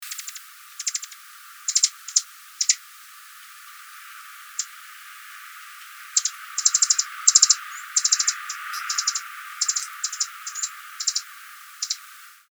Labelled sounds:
Peruvian Sheartail (Thaumastura cora)
- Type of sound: call
- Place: Valle de Chaca, XV Region, Chile
- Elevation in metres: 220
- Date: 2022-04-18 11:00